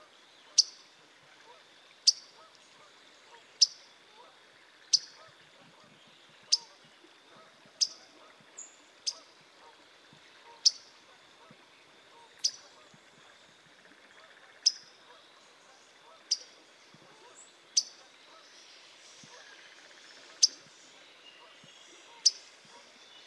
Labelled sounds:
Northern Waterthrush (Parkesia noveboracensis)